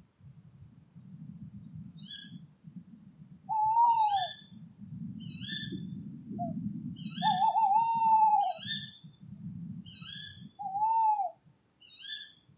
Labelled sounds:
Tawny Owl (Strix aluco)